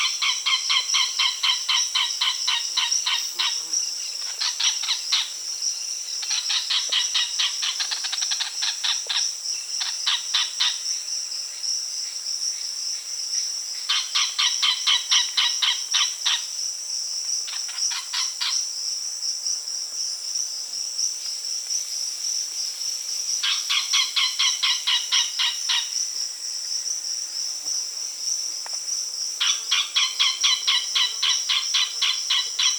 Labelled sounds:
Sulphur-bellied Tyrant-Manakin (Neopelma sulphureiventer)
- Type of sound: call